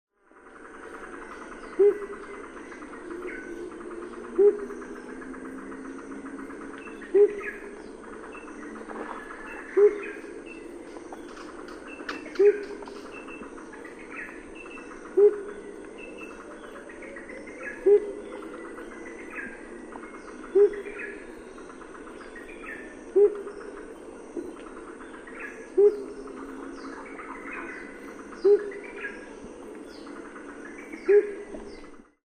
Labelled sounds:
Yellow-billed Barbet (Trachyphonus purpuratus)